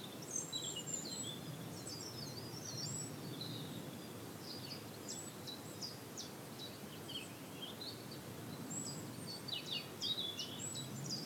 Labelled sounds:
European Robin (Erithacus rubecula)